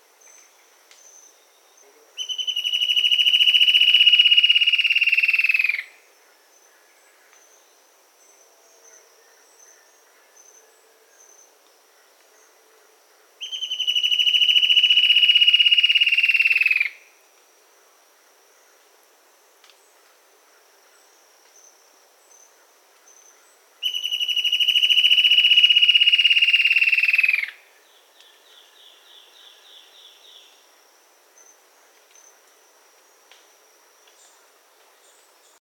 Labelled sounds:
White-browed Antbird (Myrmoborus leucophrys)
- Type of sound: song